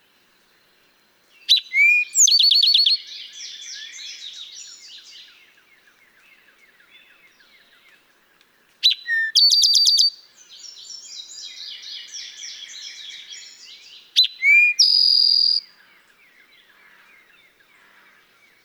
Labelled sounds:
Eastern Towhee (Pipilo erythrophthalmus)
- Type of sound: dawn song